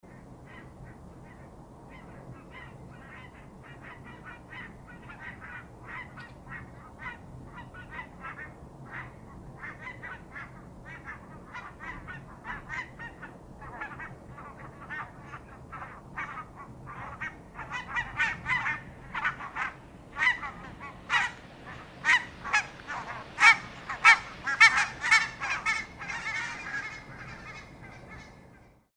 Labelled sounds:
Barnacle Goose (Branta leucopsis)
- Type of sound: nocturnal flight call
- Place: Helsinki, Helsinki, Uusimaa, Finland
- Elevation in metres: 40
- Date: 2020-10-31 00:00